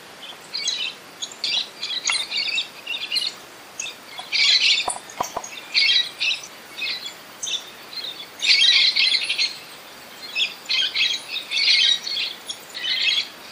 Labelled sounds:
Pileated Parrot (Pionopsitta pileata)
- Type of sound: flight call, song
- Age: adult
- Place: Estrada Ribeirão do Tigre, Rio dos Cedros, Santa Catarina, Brazil
- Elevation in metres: 650
- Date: 2022-05-14 7:54